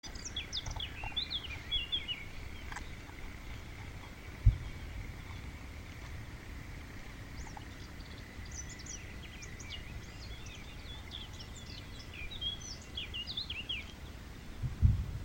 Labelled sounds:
Eurasian Blackcap (Sylvia atricapilla)
- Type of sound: song
- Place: Benevento (near Masseria Catalano), Provincia di Benevento, Campania, Italy
- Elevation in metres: 120
- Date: 2016-06-15 07:30
- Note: The recording was made between cultivated fields, near bushes and trees, and about 200 meters from the river. It could be Subalpine warbler (Sylvia cantillans)? Thanks ind avance for your help!